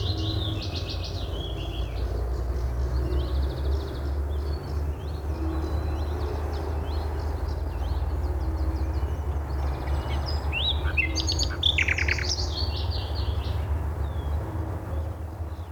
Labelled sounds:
Common Nightingale (Luscinia megarhynchos)
- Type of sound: song